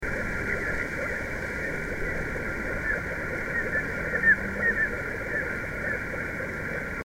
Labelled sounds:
Common Scoter (Melanitta nigra)
- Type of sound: nocturnal flight call
- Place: Pumphusberget, Ågesta, Sweden
- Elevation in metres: 20
- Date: 2023-04-22 21:32